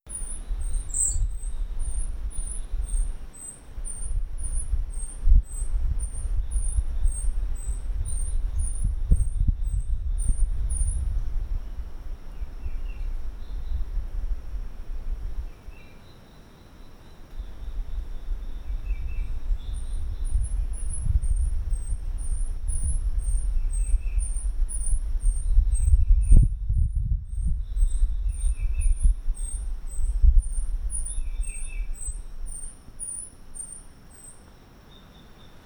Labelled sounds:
Olive-striped Flycatcher (Mionectes olivaceus)
- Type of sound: song
- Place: Cerro Chucanti, Darien Province, Panama
- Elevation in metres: 900
- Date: 2018-03-31 14:10
- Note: Singing out of view in a tree above me